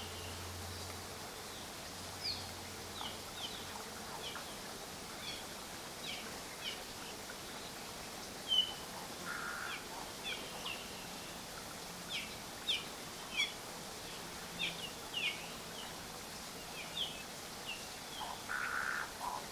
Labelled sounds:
Akohekohe (Palmeria dolei)